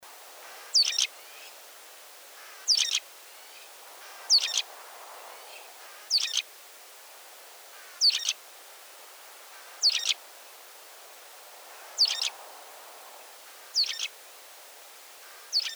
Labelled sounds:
Somali Fiscal (Lanius somalicus)
- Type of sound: song
- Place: Marsabit County, Kenya
- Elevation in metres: 500
- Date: 2018-11-17 06:42